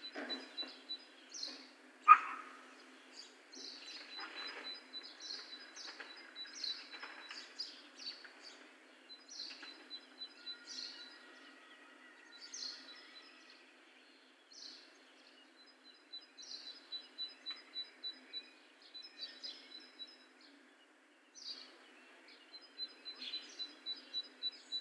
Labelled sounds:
Great Tit (Parus major)
- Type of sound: song